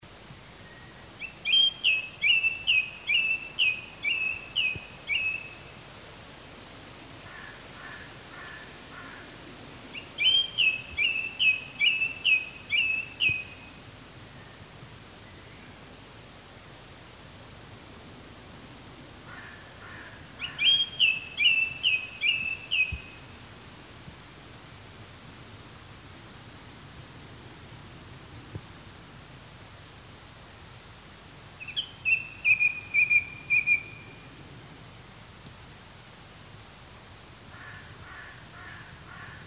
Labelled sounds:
Song Thrush (Turdus philomelos)
- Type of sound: song
- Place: Feddet, Denmark
- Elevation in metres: 5
- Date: 2018-07-14 19:30